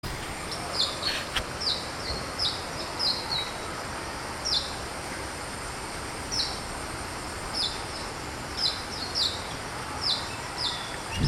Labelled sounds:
Coleto (Sarcops calvus)
- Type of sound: song
- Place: Puerto Galera, Oriental Mindoro, MIMAROPA, Philippines
- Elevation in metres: 340
- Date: 2016-10-19 08:00